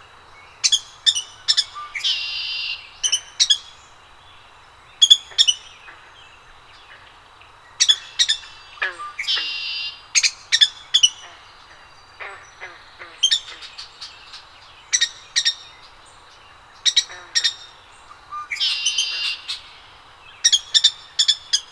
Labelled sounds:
Virginia Rail (Rallus limicola)
- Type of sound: call